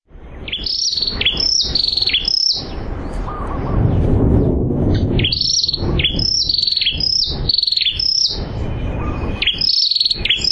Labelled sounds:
Ashy Tailorbird (Orthotomus ruficeps)
- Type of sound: song
- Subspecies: cineraceus
- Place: Singapore
- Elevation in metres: 10
- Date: 2014-03-05 17:00